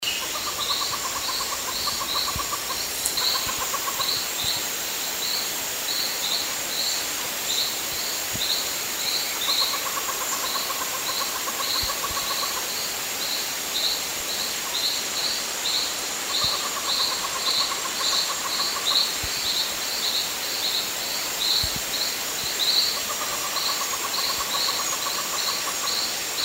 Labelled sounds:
Slaty-tailed Trogon (Trogon massena)
- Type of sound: alarm call
- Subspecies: hoffmanni
- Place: Torti, San Francisco Nature Reserve, Panama
- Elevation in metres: 300
- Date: 2009-01-19
- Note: Bird calling from a river gulley with thick forest